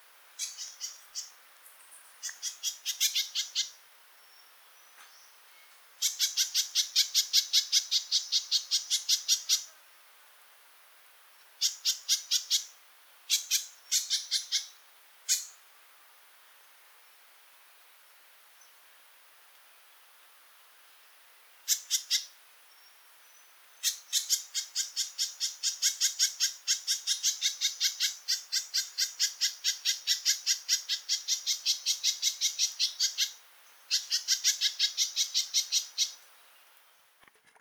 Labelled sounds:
Little Spiderhunter (Arachnothera longirostra)
- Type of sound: call